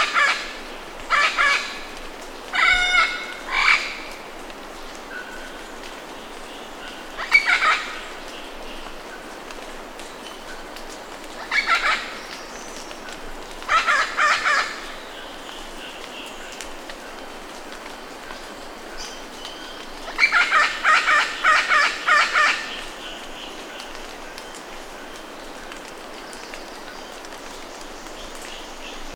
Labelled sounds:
Vinaceous-breasted Amazon (Amazona vinacea)
- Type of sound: canto em voo